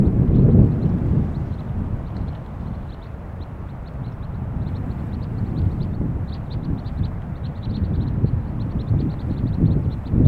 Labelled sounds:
Red Crossbill (Loxia curvirostra)
- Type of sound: flight call
- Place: Salisbury Beach State Reserve, Essex County, Massachusetts, United States
- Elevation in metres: 0
- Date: 2016-12-23 12:11
- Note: Type 10 red crossbills recorded in flight in windy conditions. The birds were whirling around above me at distances of about 20-40 meters. Uploaded primarily for documentation because type 10 is rare in this area. Equipment: Sony PCM-M10 recorder and a Sennheiser ME67 microphone. Edits to the file: trimmed at both ends and amplified by 6.2 dB